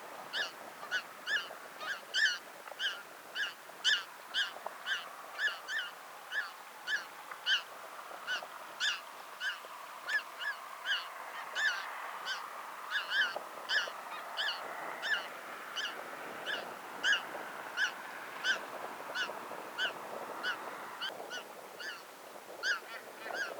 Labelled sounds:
Pink-footed Goose (Anser brachyrhynchus)
- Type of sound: flight call
- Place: Eastern Region, Iceland
- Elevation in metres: 440
- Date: 2018-08-01 17:00